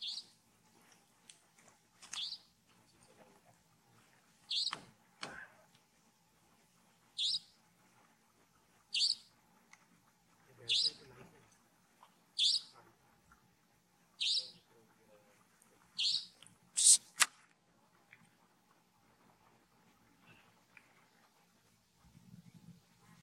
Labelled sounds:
Savanna Nightjar (Caprimulgus affinis)
- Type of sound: call